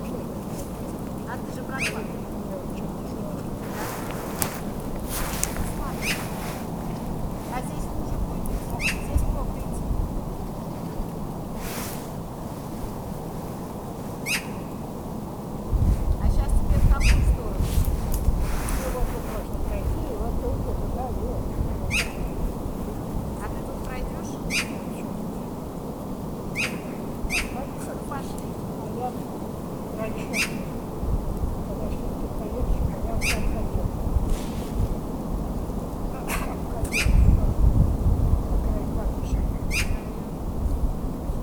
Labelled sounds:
Eurasian Magpie (Pica pica)
- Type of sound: call